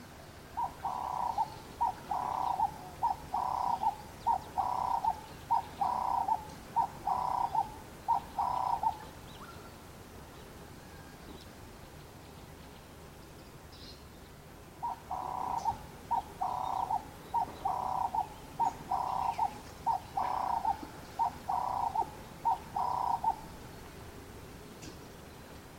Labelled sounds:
Ring-necked Dove (Streptopelia capicola)
- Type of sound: song
- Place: Rift Valley Resort, Lake Naivasha, Kenya
- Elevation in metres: 2100
- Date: 2014-12-09 10:00